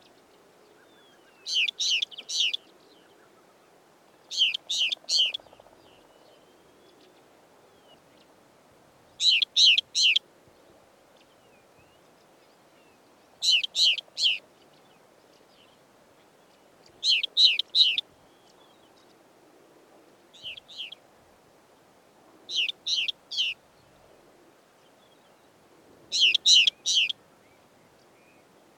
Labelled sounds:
Sickle-winged Chat (Emarginata sinuata)
- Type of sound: song
- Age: adult
- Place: Aberdeen Plain (near Noagashoogte), Western District, Eastern Cape, South Africa
- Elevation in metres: 480
- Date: 2022-05-08 06:30
- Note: Sickle-winged Chat heard singing in the dawn chorus on a Karoo plain on a warm calm morning about half an hour before sunrise